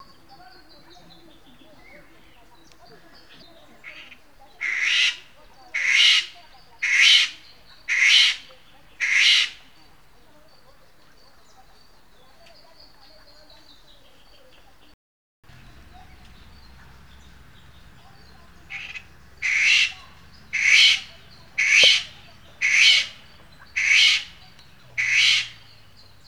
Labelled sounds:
Grey-striped Spurfowl (Pternistis griseostriatus)
- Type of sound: song
- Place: Kumbira - Conda area (ANGOLA BIRDING ROUTE), Angola
- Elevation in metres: 900
- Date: 2021-08-28 08:20